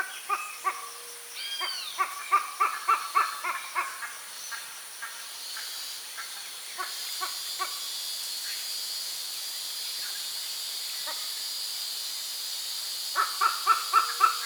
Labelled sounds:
Boat-billed Heron (Cochlearius cochlearius)
- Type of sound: call